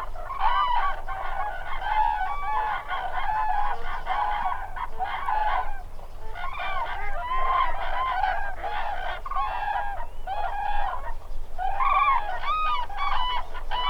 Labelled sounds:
Common Crane (Grus grus)
- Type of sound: call